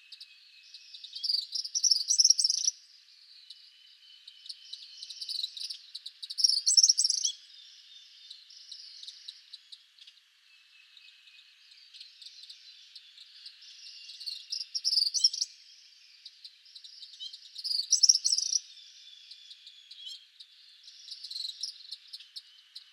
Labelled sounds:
Tropical Kingbird (Tyrannus melancholicus)
- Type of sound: dawn song